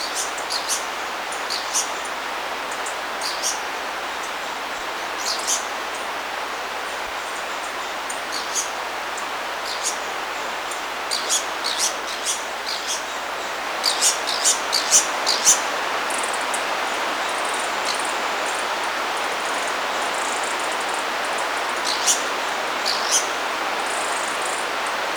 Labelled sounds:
Crested Ant Tanager (Habia cristata)
- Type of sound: call